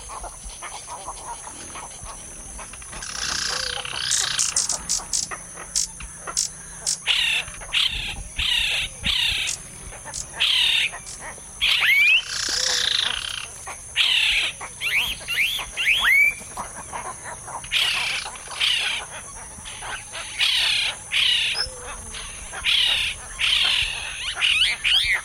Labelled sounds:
Black-capped Donacobius (Donacobius atricapilla)
- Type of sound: song